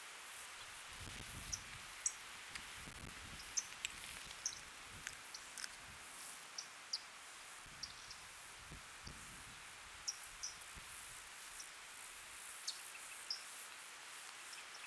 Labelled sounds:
Pine Bunting (Emberiza leucocephalos)